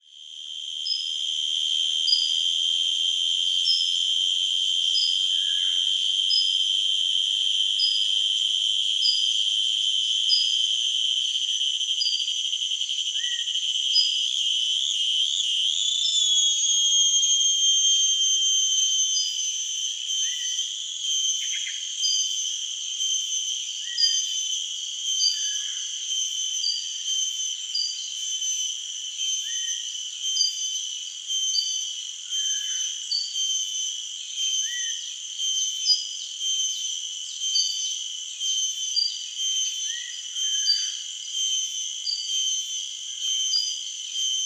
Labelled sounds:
Sakhalin Leaf Warbler (Phylloscopus borealoides)
- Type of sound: call
- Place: Sg Buloh Wetland Reserve (near Singapore), Singapore
- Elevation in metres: 0
- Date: 2021-02-09 12:30